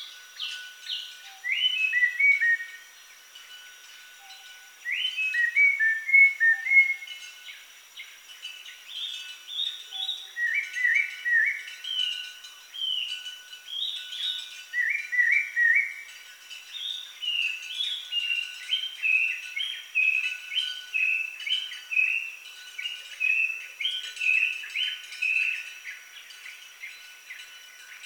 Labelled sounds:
Abyssinian Ground Thrush (Geokichla piaggiae)
- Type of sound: song